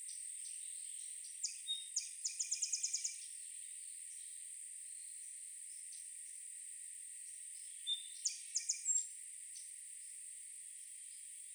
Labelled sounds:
Rufous-winged Sparrow (Peucaea carpalis)
- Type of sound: song